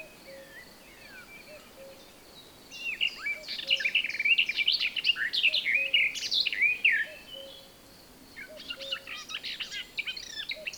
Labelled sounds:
Garden Warbler (Sylvia borin)
- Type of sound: song